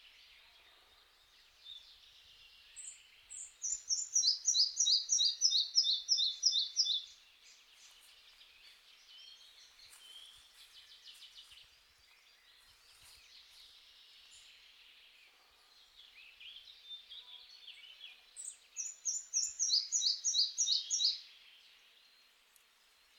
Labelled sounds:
Red-breasted Flycatcher (Ficedula parva)
- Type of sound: song